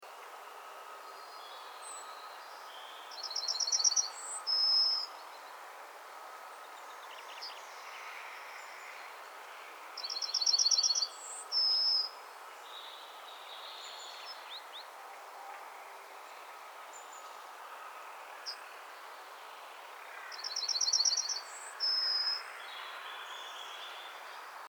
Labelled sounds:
Yellowhammer (Emberiza citrinella)
- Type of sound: song
- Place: Lheebroekerzand, Drenthe, Netherlands
- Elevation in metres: 8
- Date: 2009-03-19